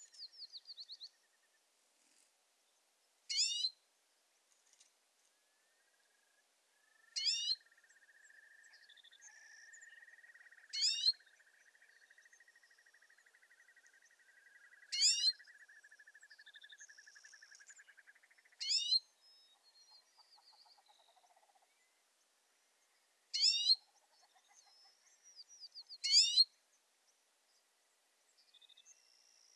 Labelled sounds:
Arctic Redpoll (Acanthis hornemanni)
- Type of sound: call